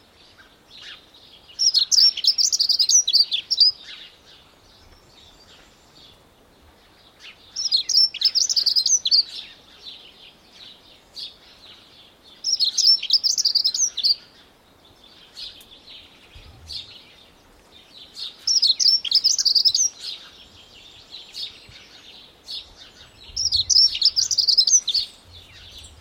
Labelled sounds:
Dunnock (Prunella modularis)
- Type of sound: song
- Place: Holy Vale, St Mary's, Isles of Scilly, England, United Kingdom
- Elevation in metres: 20
- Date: 2013-02-24 11:56